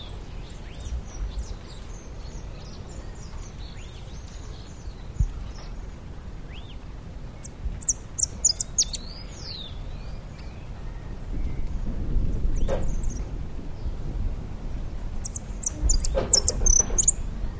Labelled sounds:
Saffron Finch (Sicalis flaveola)
- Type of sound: song